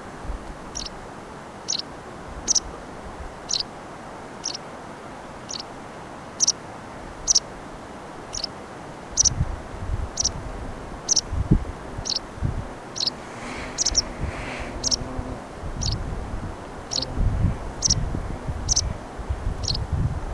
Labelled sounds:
White Wagtail (Motacilla alba)
- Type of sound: alarm call